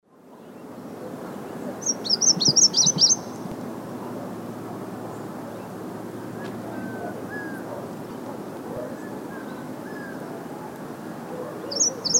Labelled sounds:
Slate-throated Whitestart (Myioborus miniatus)
- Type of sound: song
- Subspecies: verticalis
- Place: Parque Universitario (PUEAR), Universidad Nacional de Loja, Loja, Ecuador
- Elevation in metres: 2300
- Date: 2014-11-01 08:30